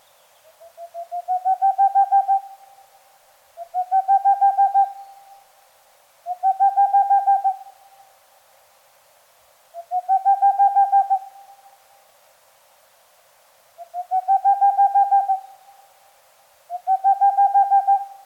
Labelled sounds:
Boreal Owl (Aegolius funereus)
- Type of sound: song
- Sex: male
- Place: Stolowe Mts. National Park, near Kudowa-Zdroj, Poland
- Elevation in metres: 700
- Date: 2019-04-06 20:10